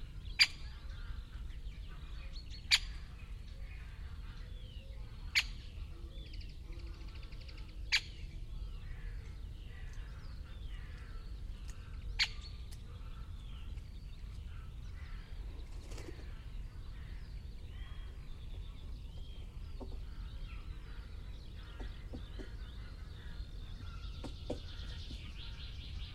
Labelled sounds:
Great Spotted Woodpecker (Dendrocopos major)
- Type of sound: call